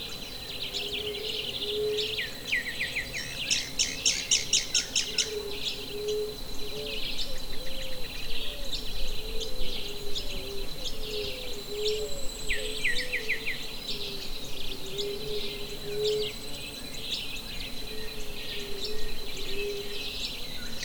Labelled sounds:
Sclater's Tyrannulet (Phyllomyias sclateri)
- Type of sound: calls